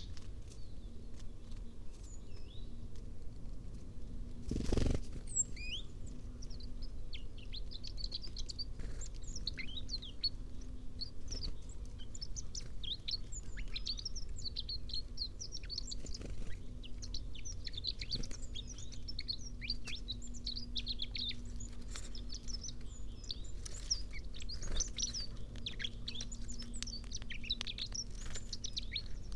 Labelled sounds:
Black-throated Accentor (Prunella atrogularis)
- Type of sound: song